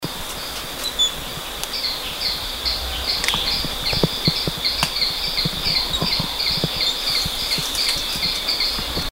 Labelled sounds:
Velvet Asity (Philepitta castanea)
- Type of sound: song
- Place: Ranomafana National Park, Fianarantsoa, Madagascar
- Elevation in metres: 1100
- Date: 2013-11-21 09:00